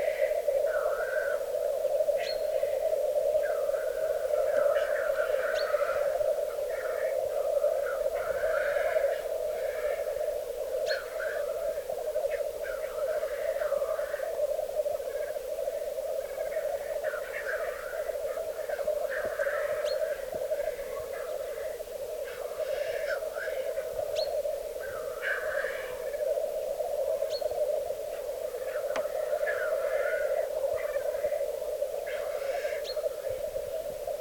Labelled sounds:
Black Grouse (Lyrurus tetrix)
- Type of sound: lek sound